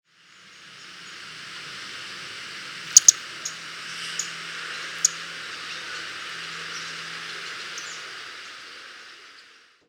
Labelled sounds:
Black-sided Flowerpecker (Dicaeum monticolum)
- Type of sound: call
- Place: Mount Kinabalu, Sabah, Borneo, Malaysia
- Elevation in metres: 3600
- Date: 2014-01-04 14:16